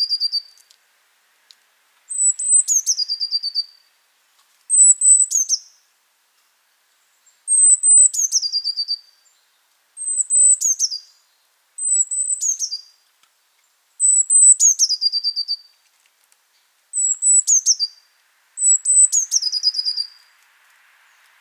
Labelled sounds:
Eurasian Blue Tit (Cyanistes caeruleus)
- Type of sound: song